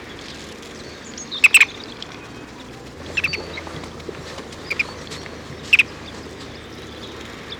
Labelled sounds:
Ruddy Turnstone (Arenaria interpres)
- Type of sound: call, flight call
- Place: Lège-Cap-Ferret, Gironde, Nouvelle-Aquitaine, France
- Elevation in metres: 10
- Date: 2019-10-23 09:00